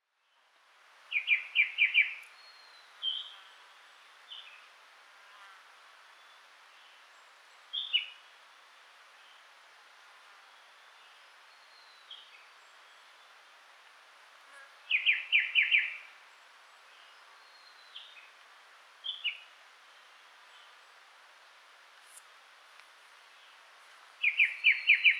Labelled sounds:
Blyth's Shrike-babbler (Pteruthius aeralatus)
- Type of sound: song
- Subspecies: ricketti
- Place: Phou Sam Soum, Xiangkhouang, Laos
- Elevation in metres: 2200
- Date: 2023-04-22 13:15